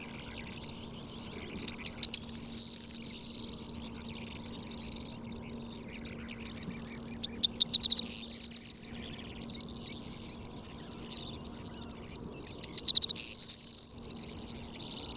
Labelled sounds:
Corn Bunting (Emberiza calandra)
- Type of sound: song